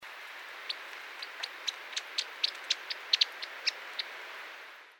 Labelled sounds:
White-throated Tyrannulet (Mecocerculus leucophrys)
- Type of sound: call
- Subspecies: setophagoides
- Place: Colombia PNN Chingaza. Monte Redondo, Colombia
- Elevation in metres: 3025
- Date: 2012-04-12 13:49